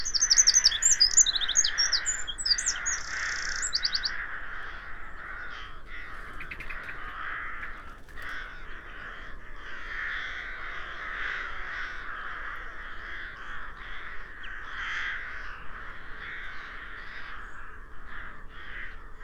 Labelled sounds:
Rook (Corvus frugilegus)
- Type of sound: call, flight call
- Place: Ryedale District (near Helperthorpe), North Yorkshire, England, United Kingdom
- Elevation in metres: 90
- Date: 2016-11-27 09:12
- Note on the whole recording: Rook call ... not filtered ... parabolic ... background noise